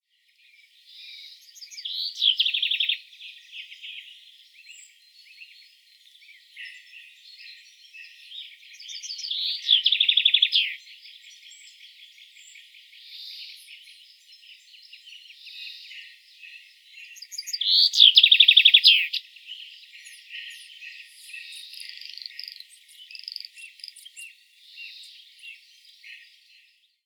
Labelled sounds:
Common Chaffinch (Fringilla coelebs)
- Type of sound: copulation call, song
- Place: Szolnok, Szolnoki, Jasz-Nagykun-Szolnok, Hungary
- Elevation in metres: 80
- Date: 2013-05-07 07:48
- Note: In a rural settlement with many garden shrubs and trees. Song immediately before copula, which was accompanied by a vibrating sound (hardly to hear) at 0:22